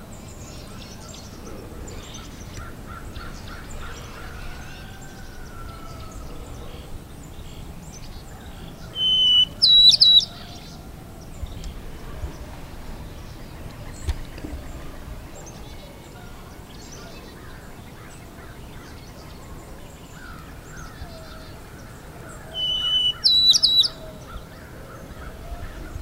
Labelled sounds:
White-crowned Sparrow (Zonotrichia leucophrys)
- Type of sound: song